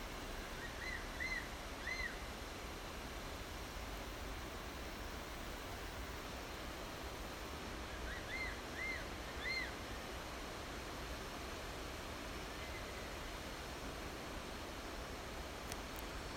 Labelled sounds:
Crested Serpent Eagle (Spilornis cheela)
- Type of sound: call
- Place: Xiulin Township, Hualien County, Taiwan Province, Taiwan
- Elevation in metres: 120
- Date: 2019-01-12 09:00
- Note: I edited the recording two make the two calls closer together, and also reduced the noise from the river. The eagle was situated across the river from me, perched in a large leafless tree halfway up a hill. The eagle appeared to be calling to the many other eagles flying in the area. I am a regular to this area, but only started to hear this call in the last week